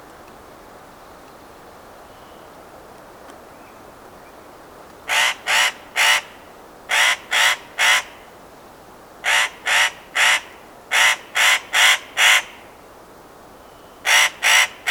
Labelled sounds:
Spotted Nutcracker (Nucifraga caryocatactes)